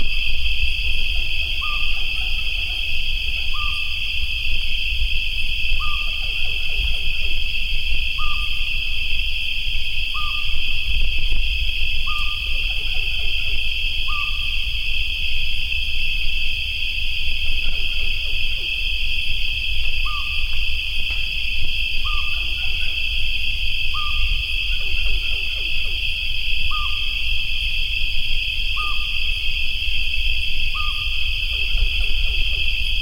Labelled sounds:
Northern Pygmy Owl (Glaucidium californicum)
- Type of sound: call